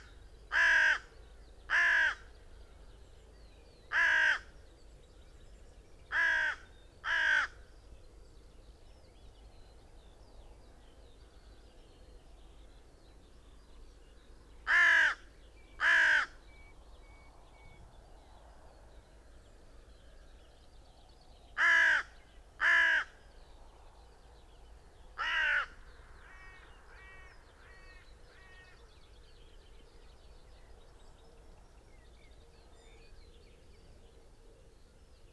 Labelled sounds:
Carrion Crow (Corvus corone)
- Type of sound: call